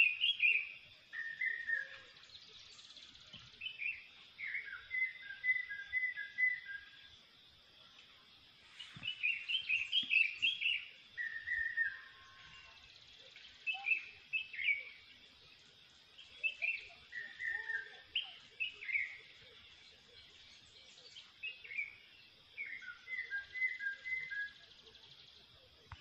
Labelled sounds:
Rüppell's Robin-Chat (Cossypha semirufa)